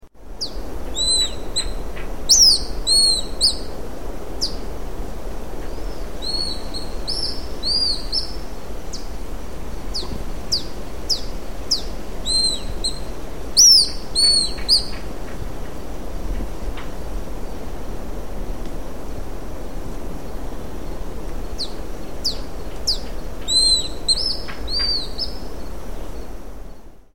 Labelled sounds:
Rufous-thighed Kite (Harpagus diodon)
- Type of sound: song
- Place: Bairro do Guaraú, Peruíbe, São Paulo State, Brazil
- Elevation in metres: 0